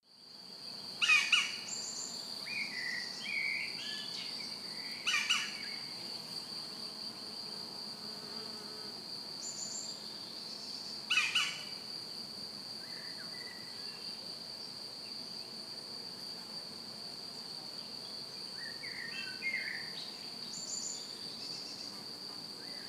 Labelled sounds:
European Green Woodpecker (Picus viridis)
- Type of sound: call
- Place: Lescure-d'Albigeois, Tarn, Occitanie, France
- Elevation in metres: 240
- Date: 2020-04-18 12:40